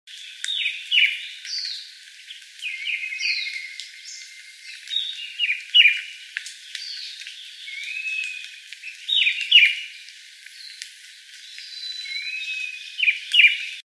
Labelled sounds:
Blyth's Shrike-babbler (Pteruthius aeralatus)
- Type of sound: call
- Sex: male
- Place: Tambon Tha Sala, Amphoe Phu Ruea, Chang Wat Loei, Thailand
- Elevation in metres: 1500
- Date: 2017-01-12 10:00